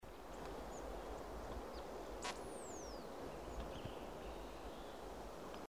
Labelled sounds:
Calliope Hummingbird (Selasphorus calliope)
- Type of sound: display dive
- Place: Sugarloaf, San Bernardino Mountains, California, United States
- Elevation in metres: 2400
- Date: 2000-06-14
- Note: One display dive; I can't hear the part after the mechanical wing sound as is, but if you abuse the recording a thin, wirey sound is faintly audible from the obvious "tail" on spectrograph